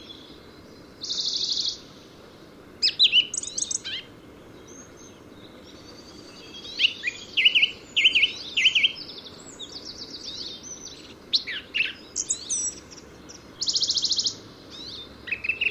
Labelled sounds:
Song Thrush (Turdus philomelos)
- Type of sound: song